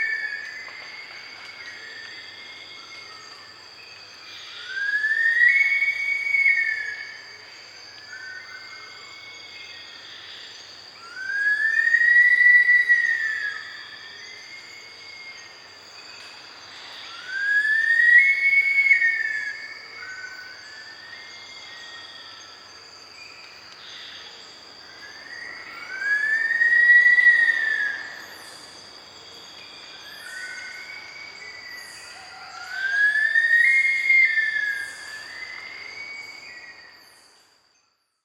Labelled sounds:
Green-backed Kingfisher (Actenoides monachus)
- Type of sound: song